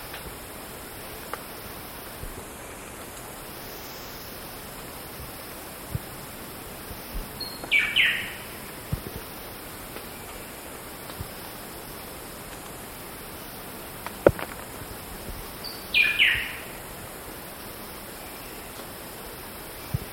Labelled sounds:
Black-sided Robin (Poecilodryas hypoleuca)
- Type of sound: song